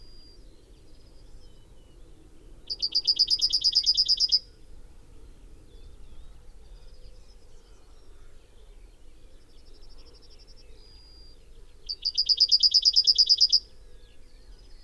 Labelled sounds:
Yellowhammer (Emberiza citrinella)
- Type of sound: song
- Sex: male
- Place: Ryedale District (near Helperthorpe), North Yorkshire, England, United Kingdom
- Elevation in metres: 80
- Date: 2011-07-03 06:13